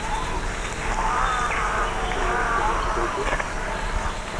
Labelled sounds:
Large-billed Crow (Corvus macrorhynchos)
- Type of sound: call
- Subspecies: macrorhynchos
- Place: Komodo Island National Park, Loh Liang, Indonesia
- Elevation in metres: 20
- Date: 1997-08-07